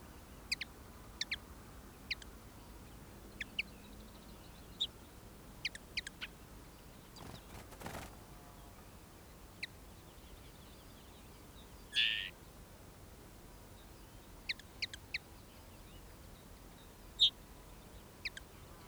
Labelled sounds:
Common Linnet (Linaria cannabina)